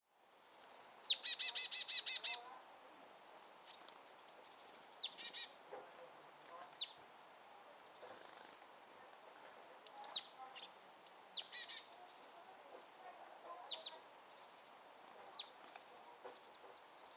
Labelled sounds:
Marsh Tit (Poecile palustris)
- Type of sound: call
- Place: Järveküla, Tarvastu Parish, Viljandi County, Estonia
- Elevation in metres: 50
- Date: 2021-01-01 10:00
- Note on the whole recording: Piche and da-da-da calls combined. HPF, NR